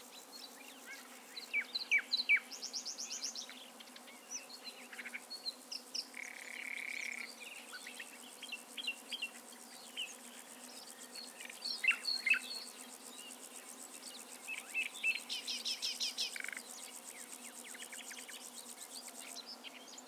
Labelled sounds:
Common Nightingale (Luscinia megarhynchos)
- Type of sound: song